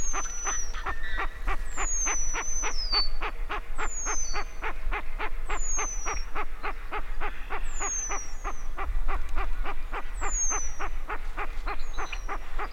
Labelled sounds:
Ring-necked Duck (Aythya collaris)
- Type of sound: call